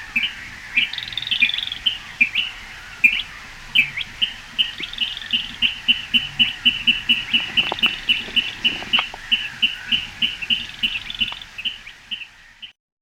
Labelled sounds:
Baillon's Crake (Zapornia pusilla)
- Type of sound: song